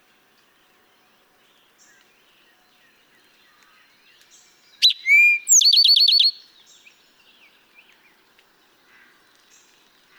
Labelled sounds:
Eastern Towhee (Pipilo erythrophthalmus)
- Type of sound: dawn song